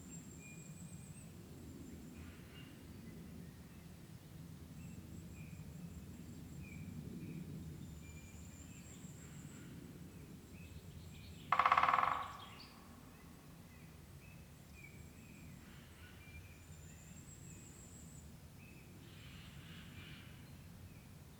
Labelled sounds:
Great Spotted Woodpecker (Dendrocopos major)
- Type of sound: drumming